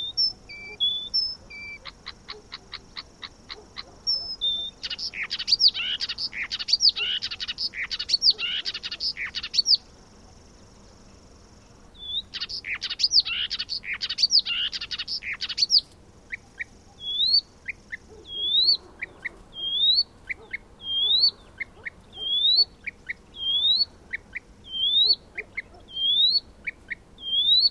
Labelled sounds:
Blyth's Reed Warbler (Acrocephalus dumetorum)
- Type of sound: song